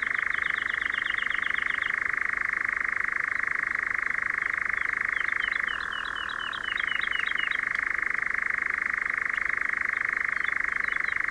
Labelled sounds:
European Nightjar (Caprimulgus europaeus)
- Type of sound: song